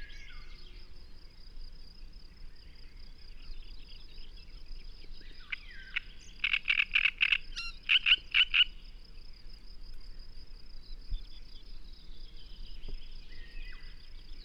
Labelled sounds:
Great Reed Warbler (Acrocephalus arundinaceus)
- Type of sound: song